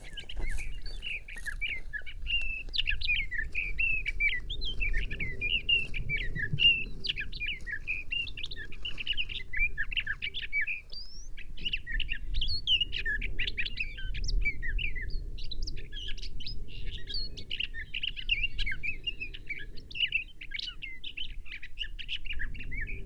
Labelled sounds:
Sage Thrasher (Oreoscoptes montanus)
- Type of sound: song
- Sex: male
- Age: adult
- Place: Headwaters of Susie Creek, Adobe Hills, Elko County, Nevada, United States
- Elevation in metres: 1973
- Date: 2022-05-27 06:00
- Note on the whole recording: This bird was singing on top of a Big Sagebrush some 15 meters from me. It also flew an undulating flight over the top of shrubs while singing at the same time. The habitat here is rolling hills of Big Sagebrush, pockets of Serviceberry, and small meadows of grasses and forbs